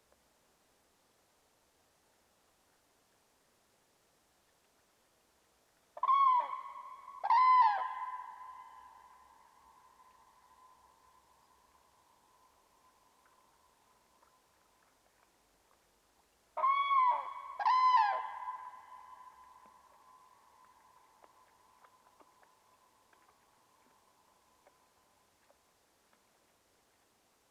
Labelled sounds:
Common Crane (Grus grus)
- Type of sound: call